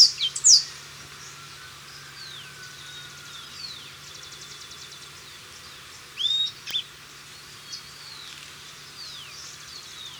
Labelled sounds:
Blue-and-yellow Tanager (Rauenia bonariensis)
- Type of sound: song